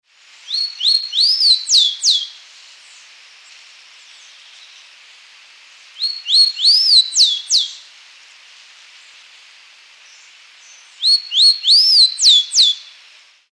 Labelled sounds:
Rufous-collared Sparrow (Zonotrichia capensis)
- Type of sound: song
- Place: Yala, Jujuy, Argentina